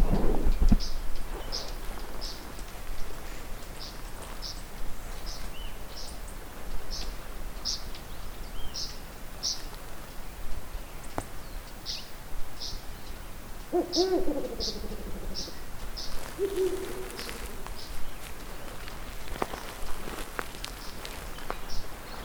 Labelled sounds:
Lesser Horned Owl (Bubo magellanicus)
- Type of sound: song